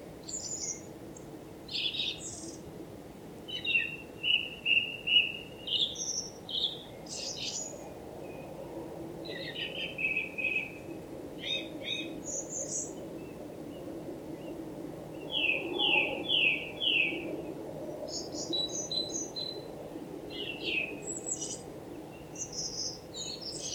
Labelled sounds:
Song Thrush (Turdus philomelos)
- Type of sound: song